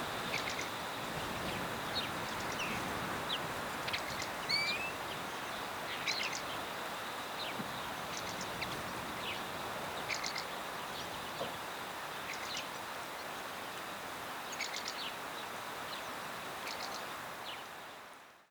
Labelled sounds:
Great Grey Shrike (Lanius excubitor)
- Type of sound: call